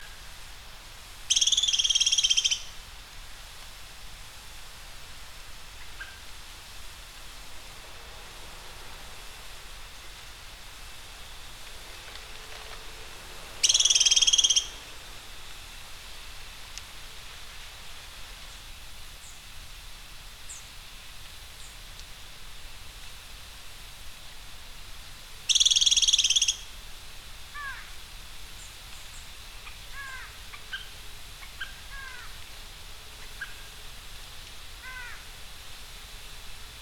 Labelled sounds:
Mottle-cheeked Tyrannulet (Phylloscartes ventralis)
- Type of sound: ID certainty 100%. (Archiv. tape 328 side A track 25 seq. B)
- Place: Algulhas Negras road, Rio de Janeiro, Brazil
- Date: 2004-07-30 16:30
- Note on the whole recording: ID certainty 100%. (Archiv. tape 328 side A track 25 seq. B)